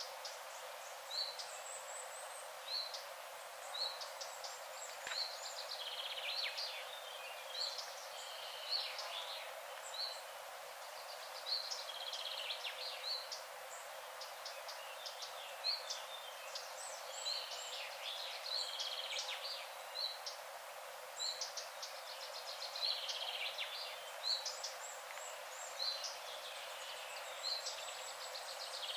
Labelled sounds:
Common Redstart (Phoenicurus phoenicurus)
- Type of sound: call